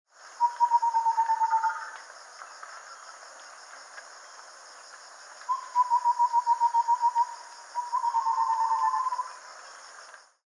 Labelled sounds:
Grey-hooded Babbler (Cyanoderma bicolor)